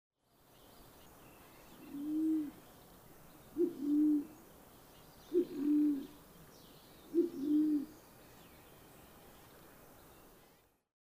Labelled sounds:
Band-tailed Pigeon (Patagioenas fasciata)
- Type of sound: song
- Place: Road 42D, Chiricahua Mountains, Arizona, United States
- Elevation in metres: 2400
- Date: 2019-08-01 09:02